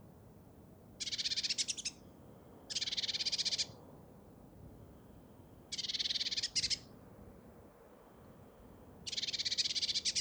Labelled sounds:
Great Tit (Parus major)